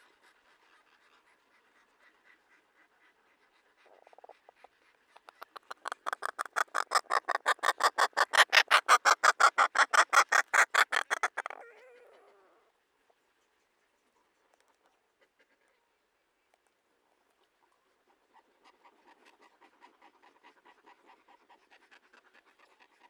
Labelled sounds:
Antarctic Petrel (Thalassoica antarctica)